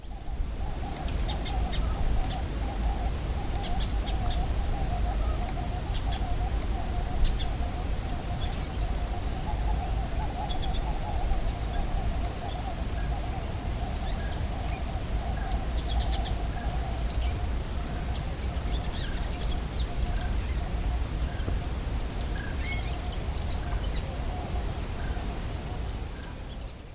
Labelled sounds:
Beautiful Sunbird (Cinnyris pulchellus)
- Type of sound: call, subsong
- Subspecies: pulchellus
- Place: Gonse Forest, Burkina Faso
- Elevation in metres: 280
- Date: 2013-03-24 07:00